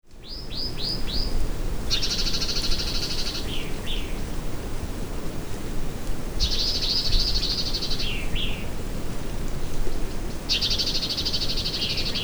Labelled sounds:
Mangrove Vireo (Vireo pallens)
- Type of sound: call
- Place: Pumpkin Hill, Utila, Honduras
- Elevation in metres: 10
- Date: 2016-08-14 11:55
- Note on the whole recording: At least two birds interacting with a variation of calls